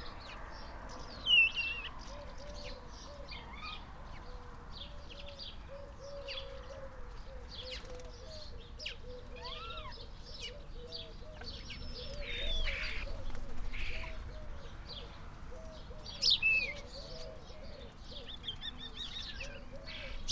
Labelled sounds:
Common Starling (Sturnus vulgaris)